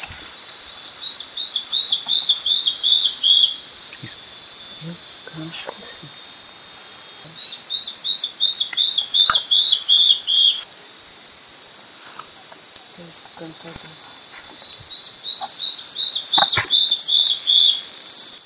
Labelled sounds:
Black-faced Antbird (Myrmoborus myotherinus)
- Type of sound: song
- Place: Iranduba, Amazonas, Brazil
- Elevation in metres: 40
- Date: 2019-08-04 12:39